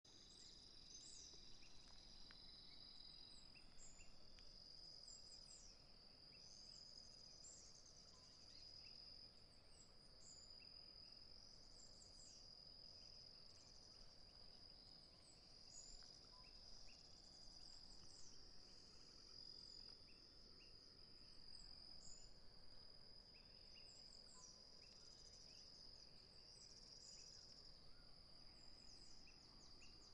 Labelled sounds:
White-tipped Swift (Aeronautes montivagus)
- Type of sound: flight call
- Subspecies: montivagus
- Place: Sacramento, on road La Paz - Coroico (La Paz), Bolivia
- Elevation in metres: 2200
- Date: 2016-09-16 16:30